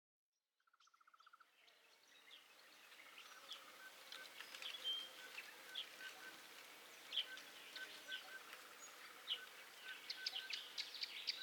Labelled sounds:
Crested Bellbird (Oreoica gutturalis)
- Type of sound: song
- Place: Hillston, New South Wales, Australia
- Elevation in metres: 120
- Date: 2013-10-02 10:00